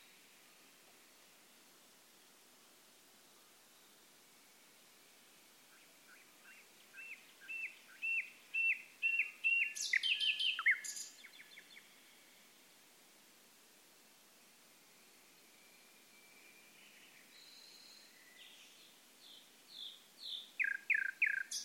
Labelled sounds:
Common Nightingale (Luscinia megarhynchos)
- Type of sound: song